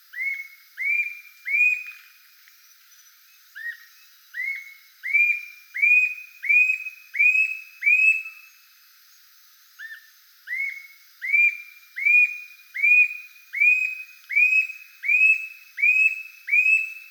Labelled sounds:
Grey-hooded Attila (Attila rufus)
- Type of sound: song